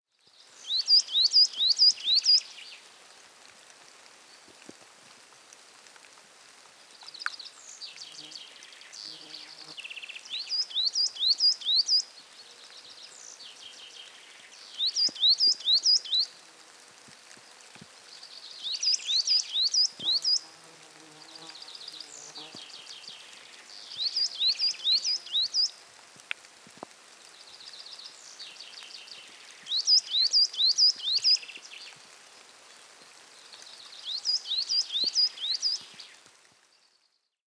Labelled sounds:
Coal Tit (Periparus ater)
- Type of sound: song
- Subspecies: phaeonotus
- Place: Darkesh, Maneh Va Samalqan, North Khorasan Province, Iran
- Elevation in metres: 1800
- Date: 2022-04-30 14:00